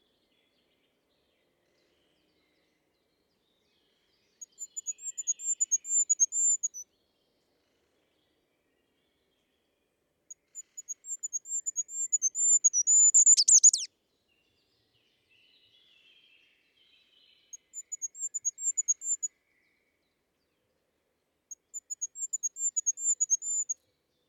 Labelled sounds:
Goldcrest (Regulus regulus)
- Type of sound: song